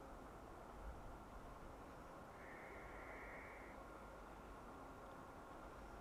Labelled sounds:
Western Barn Owl (Tyto alba)
- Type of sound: nocturnal flight call
- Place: Kabeltromlebakken, Grenen, Skagen, Fredrikshavn Kommune, Denmark
- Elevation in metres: 0
- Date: 2020-09-16 02:18
- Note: Recorded with Olympus LS-P4 and Primo EM-172 microphones Filters used : High-pass filter 1500 Hz -12dB, Fade in, Fade out, Amplify +12 dB